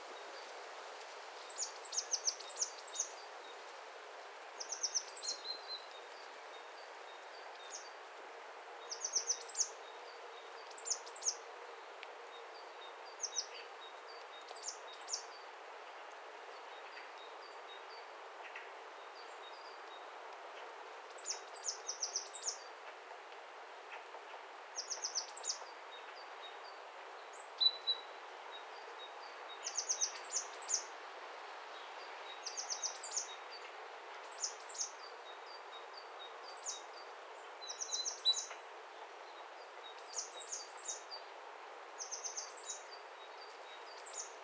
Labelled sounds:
Eurasian Blue Tit (Cyanistes caeruleus)
- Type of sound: alarm call, call
- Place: Gemeinde Schlins (near Schlins), Feldkirch, Vorarlberg, Austria
- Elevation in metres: 550
- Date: 2021-02-22 11:15
- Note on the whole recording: unattended recording, from 9:30 - 11:30, very windy, garden, tree with "very interesting" hollow for a nest site (last year nest site of a Marsh Tit), this year Marsh Tit, Blue Tit and Great Tit come to see